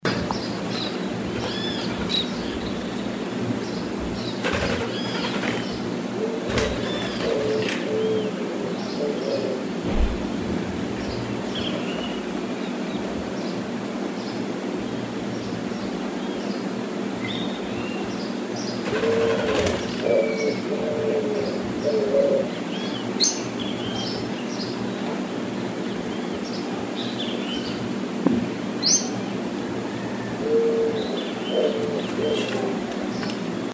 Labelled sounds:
Eared Dove (Zenaida auriculata)
- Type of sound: song
- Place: Interlagos, São Paulo, Brazil
- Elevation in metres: 800
- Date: 2010-10-24 10:00